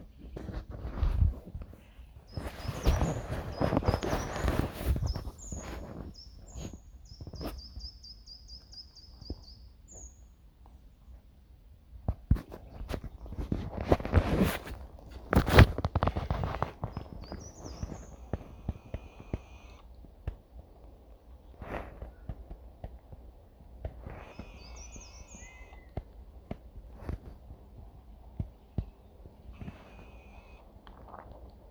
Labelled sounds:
Short-toed Treecreeper (Certhia brachydactyla)
- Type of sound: call, song
- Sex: male
- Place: Darda, Općina Darda, Osijek-Baranja County, Croatia
- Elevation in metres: 100
- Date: 2024-02-20 08:00
- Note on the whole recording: singing male, flooded poplar forest